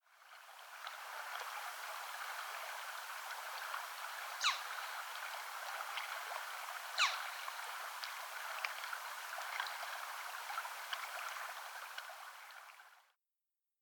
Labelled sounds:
Boreal Owl (Aegolius funereus)
- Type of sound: nocturnal flight call
- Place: Hällögern; Västerbotten, Sweden
- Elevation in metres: 15
- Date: 2020-09-30 22:30